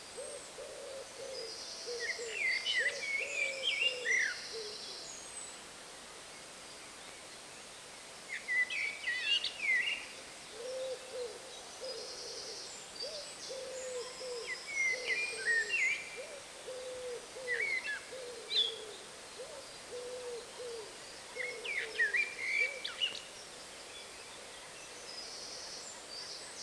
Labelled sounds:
Common Blackbird (Turdus merula)
- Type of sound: song